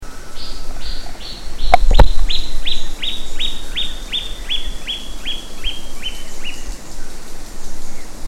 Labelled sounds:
Olivaceous Woodcreeper (Sittasomus griseicapillus)
- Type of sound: song
- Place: Reserva Ecológica de Guapi Açu (REGUA), RJ, Brazil
- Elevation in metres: 30
- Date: 2014-09-14 07:09
- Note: Short capture of cascading song. Signal amplified several dB